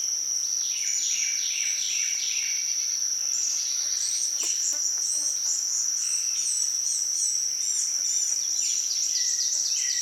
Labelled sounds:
Blue-grey Gnatcatcher (Polioptila caerulea)